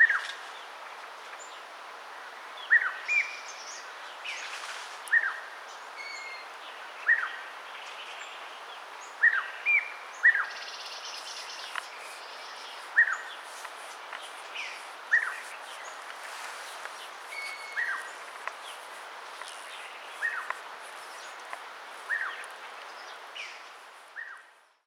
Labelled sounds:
Black-streaked Scimitar Babbler (Erythrogenys gravivox)
- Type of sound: subsong